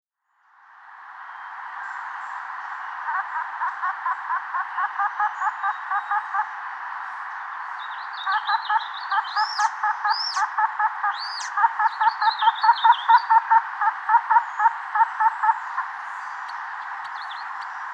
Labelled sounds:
Prong-billed Barbet (Semnornis frantzii)
- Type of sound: song
- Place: Tapantí NP, Cartago, Costa Rica
- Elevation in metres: 1250
- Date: 2010-03-17 06:25
- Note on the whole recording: (Background: Brown-capped Vireo)